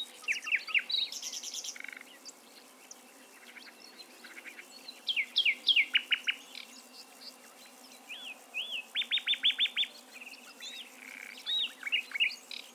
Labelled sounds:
Common Nightingale (Luscinia megarhynchos)
- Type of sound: song